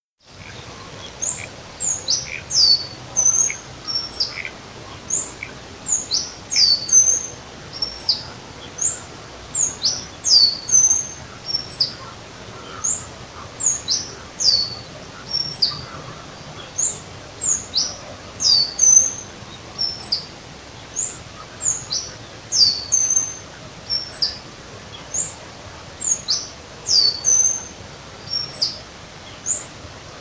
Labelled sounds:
Grey-browed Brushfinch (Arremon assimilis)
- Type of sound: song
- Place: Chiquinquirá, Boyacá, Colombia
- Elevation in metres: 2600
- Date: 2017-01-07 16:31
- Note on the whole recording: Grabación realizada en compañía de mi hermanita Angélica Sofía en un robledal en los cerros orientales del municipio de Chiquinquirá